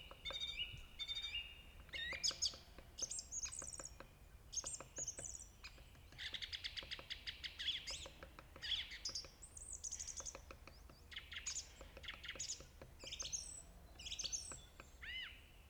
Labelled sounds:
Song Thrush (Turdus philomelos)
- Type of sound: song